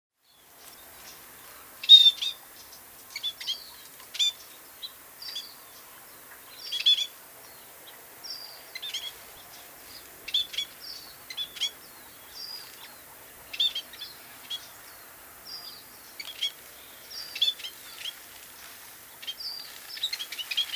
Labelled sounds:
Scaly-breasted Munia (Lonchura punctulata)
- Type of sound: call, flight call
- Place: Fort Rosecrans National Cemetery, San Diego, California, United States
- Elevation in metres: 100
- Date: 2018-10-23 09:11
- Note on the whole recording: dozen